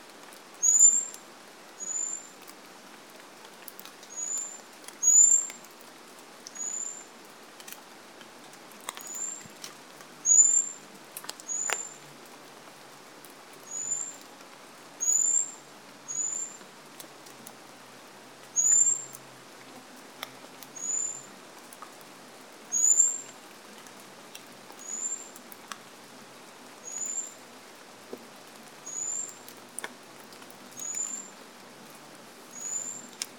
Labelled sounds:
Wrenthrush (Zeledonia coronata)
- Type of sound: call, song
- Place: Copey, Dota, San Jose - Paraiso Quetzal Lodge, Cerro de Muerte Highlands, Costa Rica
- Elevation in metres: 2300
- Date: 2019-07-23 07:30
- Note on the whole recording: Two birds, perhaps a pair (one certainly adult, other seen insufficiently well to be sure of age) foraging in a low tangle admixed with bamboo, initially natural calls, then at 0:53 response to playback